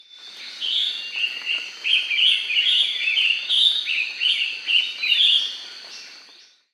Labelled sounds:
Yellow-bellied Bulbul (Alophoixus phaeocephalus)
- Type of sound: song
- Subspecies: phaeocephalus
- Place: Trail to Krung Ching Waterfall, Khao Luang National Park, Thailand
- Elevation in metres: 300
- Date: 2016-04-20 08:30